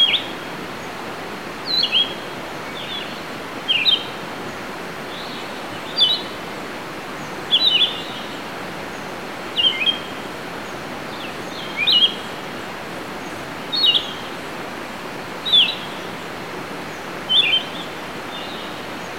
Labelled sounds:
Andean Solitaire (Myadestes ralloides)
- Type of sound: song